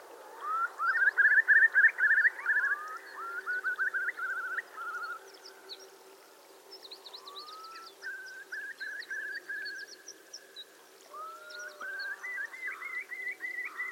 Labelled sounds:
Eurasian Curlew (Numenius arquata)
- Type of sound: song
- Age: adult
- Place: Ireland (near Ardcost Cross), Kerry, County Kerry, Ireland
- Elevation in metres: 0
- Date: 2021-07-19 07:30